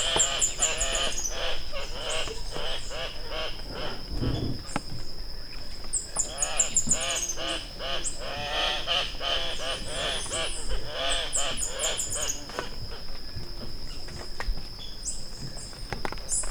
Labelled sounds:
Andean Cock-of-the-rock (Rupicola peruvianus)
- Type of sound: Lek